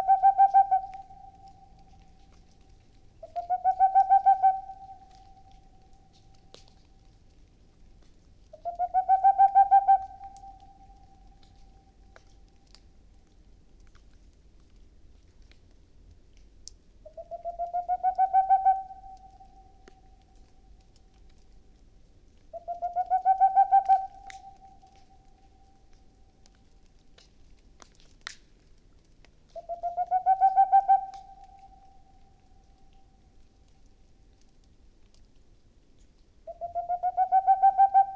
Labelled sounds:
Boreal Owl (Aegolius funereus)
- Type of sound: song